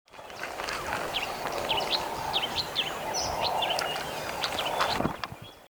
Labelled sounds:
Green-backed Eremomela (Eremomela canescens)
- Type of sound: call
- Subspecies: canescens
- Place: western slopes of the Tugen Hills, Baringo County, Kenya
- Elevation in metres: 1200
- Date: 2020-02-24 09:00